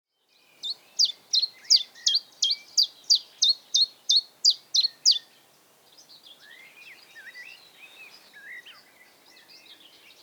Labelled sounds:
Common Chiffchaff (Phylloscopus collybita)
- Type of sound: song
- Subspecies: menzbieri
- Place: Darkesh, Maneh Va Samalqan, North Khorasan Province, Iran
- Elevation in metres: 1500
- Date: 2022-04-29 10:35
- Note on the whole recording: Same bird as XC743602. High-pass filtered. sd702 + me66